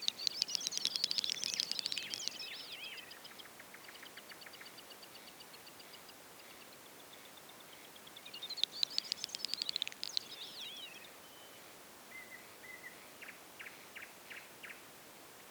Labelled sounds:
Great Snipe (Gallinago media)
- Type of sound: song